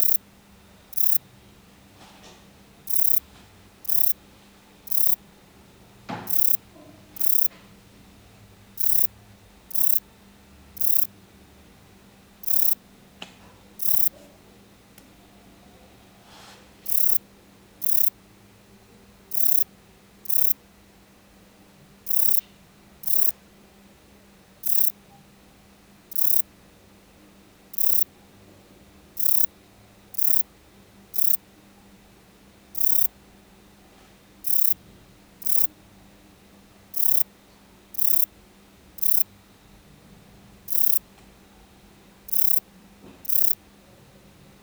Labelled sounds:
Pterolepis pedata
- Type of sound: calling song